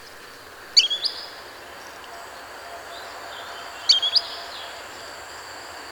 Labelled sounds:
Green Sandpiper (Tringa ochropus)
- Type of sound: flight call
- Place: Capvern, Hautes-Pyrénées, Occitanie, France
- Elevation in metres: 550
- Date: 2019-06-28 21:30
- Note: Recorded with Tascam DR05 and Wildtronics parabole. Two calls